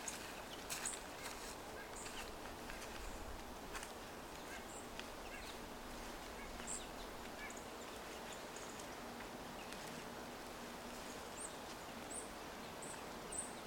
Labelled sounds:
Dark-eyed Junco (Junco hyemalis)
- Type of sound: call
- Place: Brinton Brook Sanctuary, Croton, New York, United States
- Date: 2016-12-10 09:45